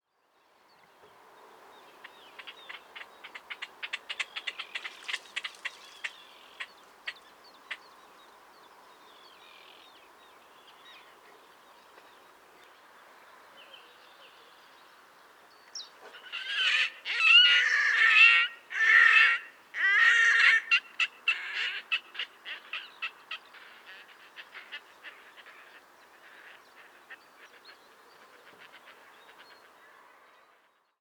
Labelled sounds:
Red-necked Grebe (Podiceps grisegena)
- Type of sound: song
- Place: Saadjärve Yacht Club Holiday Resort (near Tabivere), Tartu, Tartu maakond, Estonia
- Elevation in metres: 60
- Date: 2023-04-26 17:30